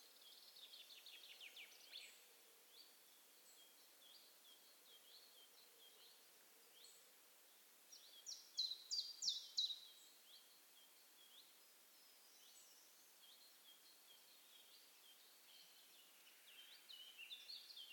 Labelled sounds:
Common Chiffchaff (Phylloscopus collybita)
- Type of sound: song